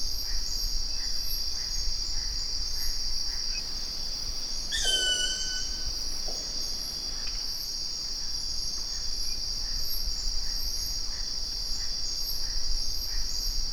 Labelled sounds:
Fearful Owl (Asio solomonensis)